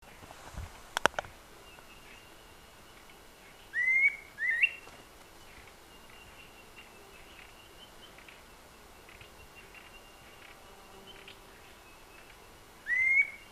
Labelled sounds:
Santa Marta Antpitta (Grallaria bangsi)
- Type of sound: song
- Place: above RNA El Dorado, Sierra de Santa Marta, Magdalena, Colombia
- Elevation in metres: 2450
- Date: 2010-02-08 12:00